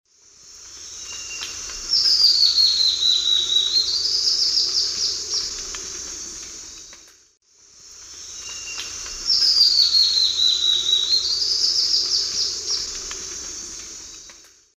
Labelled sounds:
Short-billed Leaftosser (Sclerurus rufigularis)
- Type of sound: song
- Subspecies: brunnescens
- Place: Sucumbíos: 'Sacha Lodge', n bank Río Napo, Ecuador
- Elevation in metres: 220